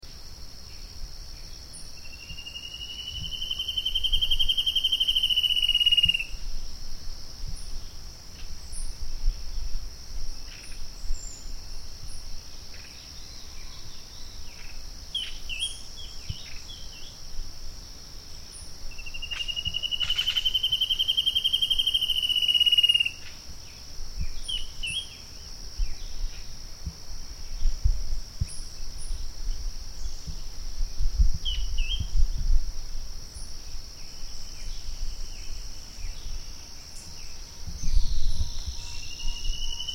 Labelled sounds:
Spot-backed Antshrike (Hypoedaleus guttatus)
- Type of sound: song
- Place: Morro do Cachorro, Blumenau, Santa Catarina, Brazil
- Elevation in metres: 500
- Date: 2009-01-13